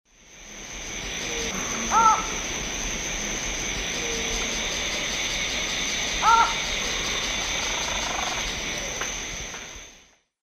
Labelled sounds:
Castelnau's Antshrike (Thamnophilus cryptoleucus)
- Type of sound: call
- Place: Orellana: river island at Añangu, Ecuador
- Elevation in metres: 220